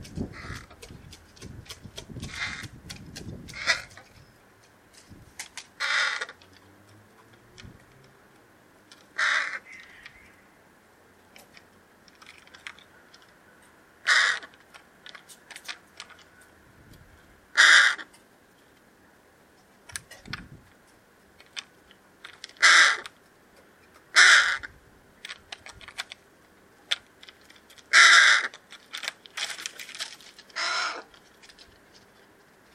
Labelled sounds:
Hooded Crow (Corvus cornix)
- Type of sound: begging call
- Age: juvenile
- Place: Berlin-Kreuzberg, Germany
- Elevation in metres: 40
- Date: 2022-07-26 08:04
- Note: Adult and juvenile Hooded crows while foraging. Urban enviroment with maple, poplar, basswood and plane trees, and also some bushes and lawns. Feeding place covered with gravel. WS853. Gain: 0 dB; NR: -6 dB; LPF: No; HPF: No. 18°C, light wind sw, overcast. Bird ID verified by automatic wildlife camera